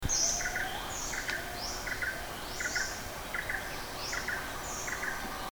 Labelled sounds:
Blue-eared Barbet (Psilopogon duvaucelii)
- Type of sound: song
- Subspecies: cyanotis
- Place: Sangkrous Preychheu Community Forest, Cambodia
- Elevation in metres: 60
- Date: 2010-11-13 10:20